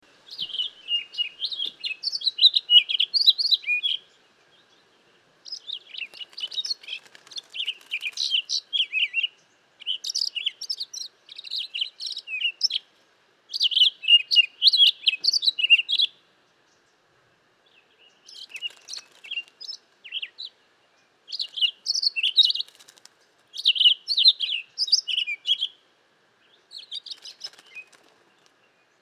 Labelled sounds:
Townsend's Solitaire (Myadestes townsendi)
- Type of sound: song, song competition with physical battles
- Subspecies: townsendi
- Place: Portal, Arizona, United States
- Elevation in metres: 1400
- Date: 2022-11-06 11:34